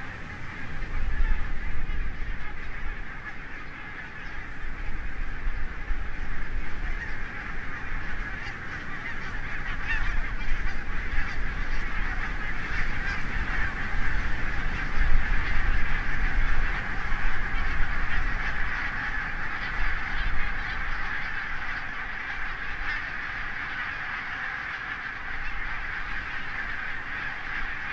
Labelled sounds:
Barnacle Goose (Branta leucopsis)